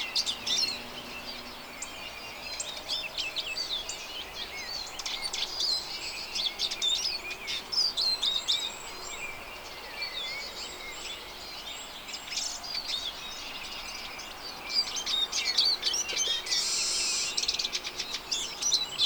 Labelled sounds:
Eurasian Siskin (Spinus spinus)
- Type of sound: song